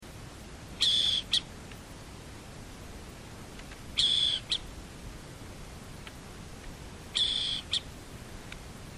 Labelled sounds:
Burrowing Owl (Athene cunicularia)
- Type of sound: scold
- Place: Banhado do Maçarico region, Rio Grande, Rio Grande do Sul, Brazil
- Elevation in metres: 7
- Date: 2012-05-09 08:00